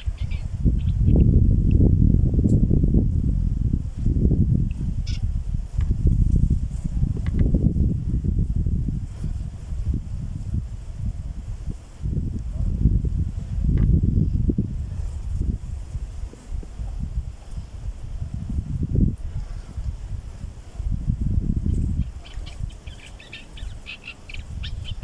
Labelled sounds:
Eurasian Reed Warbler (Acrocephalus scirpaceus)